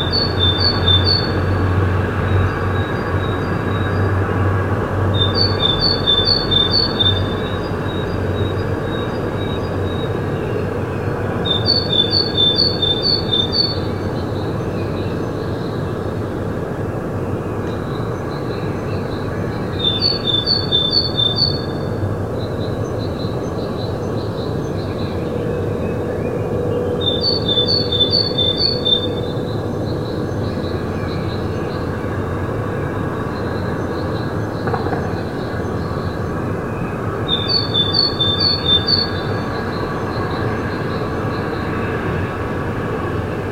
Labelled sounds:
Great Tit (Parus major)
- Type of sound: song